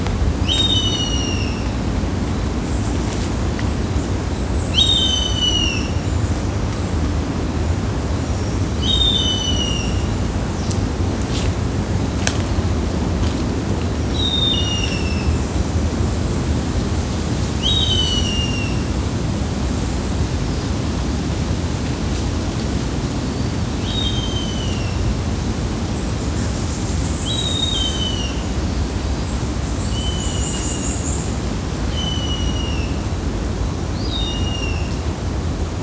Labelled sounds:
Short-tailed Hawk (Buteo brachyurus)
- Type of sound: song
- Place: RVS Mata do Buraquinho, João Pessoa, Paraíba, Brazil
- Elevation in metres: 20
- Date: 2017-04-15 07:51
- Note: Bird in the canopy of trees, inside dense forest